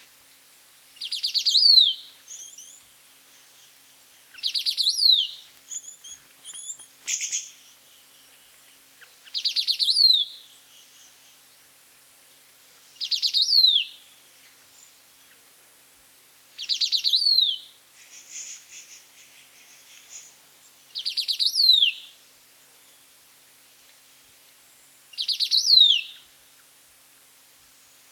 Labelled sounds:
Streaked Laughingthrush (Trochalopteron lineatum)